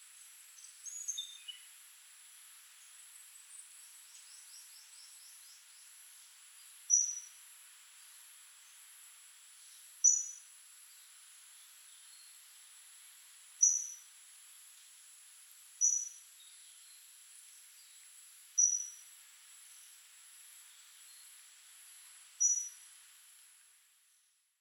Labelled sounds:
Pale-legged Leaf Warbler (Phylloscopus tenellipes)
- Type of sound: call